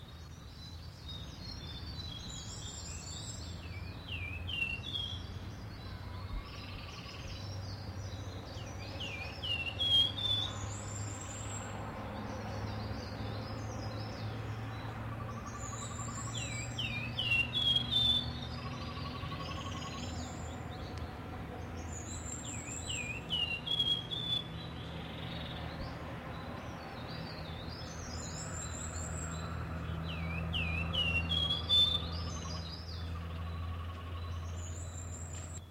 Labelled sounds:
Javan Fulvetta (Alcippe pyrrhoptera)
- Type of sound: song
- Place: West Java, above Puncak Pass, Indonesia
- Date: 1998-04-12